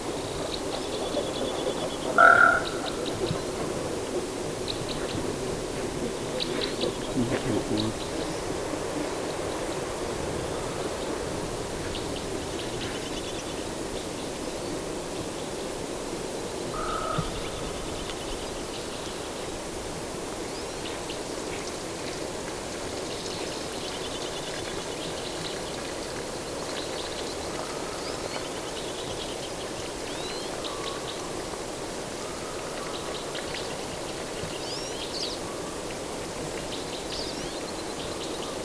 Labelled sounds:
Red Crossbill (Loxia curvirostra)
- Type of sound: flight call
- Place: Watch Lake Road, near Lone Butte, Cariboo, British Columbia, Canada
- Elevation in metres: 1100
- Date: 2019-04-01 13:13
- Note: Recorded in an area with Douglas fir, a clearing, and in an area that had been logged within the last decade or so. Equpment: Sony PCM-M10 recorder, a Sennheiser ME62 microphone, and a Telinga 22 inch parabolic dish hand-held